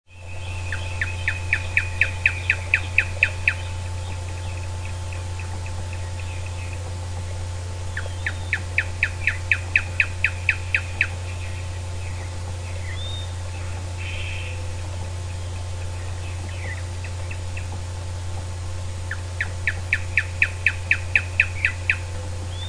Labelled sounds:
Elegant Crescentchest (Melanopareia elegans)
- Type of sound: song
- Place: Bosque Frejolillo, Piura, Peru
- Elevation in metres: 600
- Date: 2010-12-31 7:10
- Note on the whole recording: Elevation approximate. Male after playback. 4 m. up in tree (was even higher before playback)